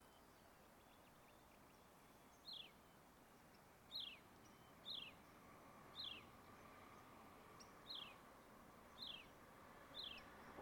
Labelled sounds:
Horsfield's Bronze Cuckoo (Chrysococcyx basalis)
- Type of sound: call
- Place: Walyunga National Park, City of Swan, Western Australia, Australia
- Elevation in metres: 30
- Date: 2021-08-28 14:00
- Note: Train rumbling in background. High-pass filter run in Audacity to remove background noise. One bird calling from an exposed, elevated perch. Weather cloudy (>90% cloud cover) and cool